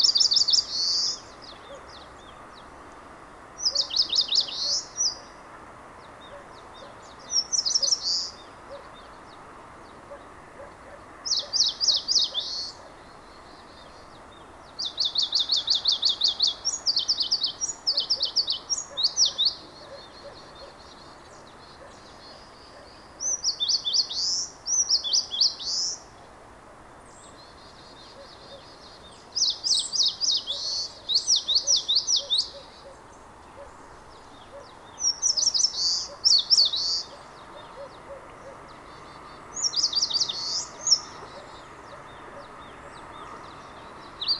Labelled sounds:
Eastern Crowned Warbler (Phylloscopus coronatus)
- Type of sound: song